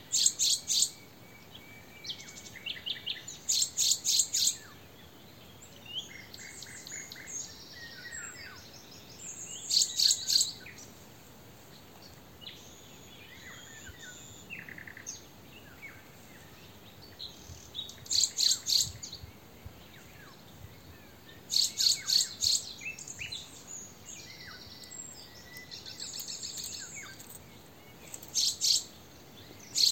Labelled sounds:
Eurasian Wren (Troglodytes troglodytes)
- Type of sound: alarm call